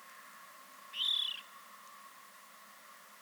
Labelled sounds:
Water Rail (Rallus aquaticus)
- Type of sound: nocturnal flight call
- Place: Białystok, Białystok, podlaskie, Poland
- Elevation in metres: 150
- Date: 2020-05-12 23:00
- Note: High pass 1,5 kHz filter